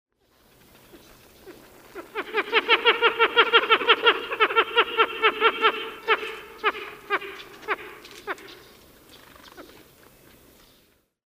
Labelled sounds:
Pied-billed Grebe (Podilymbus podiceps)
- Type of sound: call
- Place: Peña Blanca Lake, Arizona, United States
- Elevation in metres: 1200
- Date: 2018-01-09 08:20